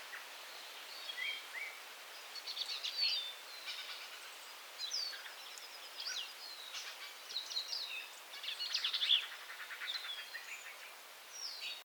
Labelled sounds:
Bell's Vireo (Vireo bellii)
- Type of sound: song